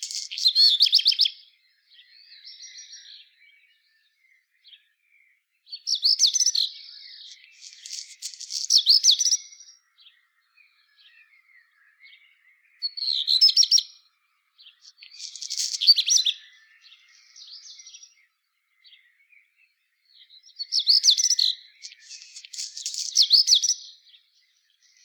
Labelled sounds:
Black Redstart (Phoenicurus ochruros)
- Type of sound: song